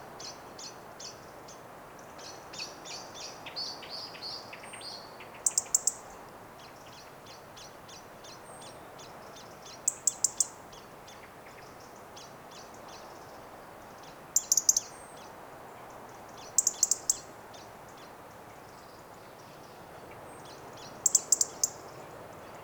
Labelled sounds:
European Robin (Erithacus rubecula)
- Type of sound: call